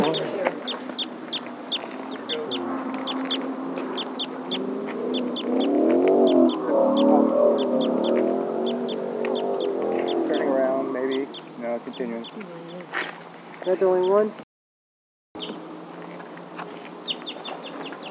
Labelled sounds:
Red Crossbill (Loxia curvirostra)
- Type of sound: flight call
- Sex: male
- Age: adult
- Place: Charlton Flat, Angeles National Forest, Los Angeles County, California, United States
- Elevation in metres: 1600
- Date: 2019-11-24 12:07
- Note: Type 2 flight calls by an adult male in flight. Seen in flight and subsequently perched atop a snag. Classic kinked flight call common among type 2s in western North America. Habitat: edge between montane forest and montane chaparral. Trees in the area: ponderosa pine, Coulter pine, bigcone Douglas-fir, canyon live oak, incense cedar. Equipment: Sony PCM-M10 and a Sennheiser ME67. I spliced together two segments of the original file that feature the flight calls. I edited out loud human voices, but short human sounds are still audible, as are loud noises from cars on the highway nearby. Uploaded primarily for documentation